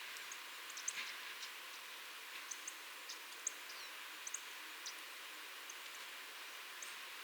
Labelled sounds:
Little Bunting (Emberiza pusilla)
- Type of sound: call
- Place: Baikal Ringing Station, Tankhoy, Irkutsk, Russian Federation
- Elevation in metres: 440
- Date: 2018-05-17 10:09